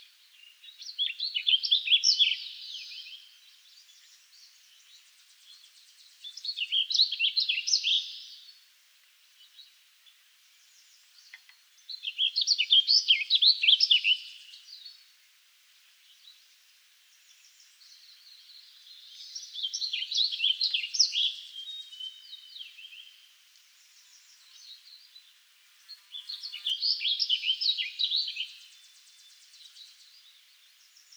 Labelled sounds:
Warbling Vireo (Vireo gilvus)
- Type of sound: song